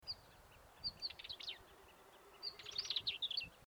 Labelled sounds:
Northern Wheatear (Oenanthe oenanthe)
- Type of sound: song
- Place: Highland, Scotland, United Kingdom
- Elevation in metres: 600
- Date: 2011-05-31 07:30